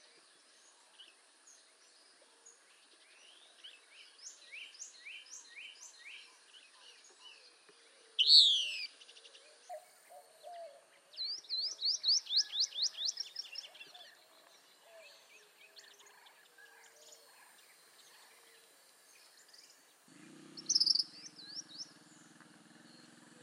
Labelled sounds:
Cinnamon-rumped Seedeater (Sporophila torqueola)
- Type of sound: song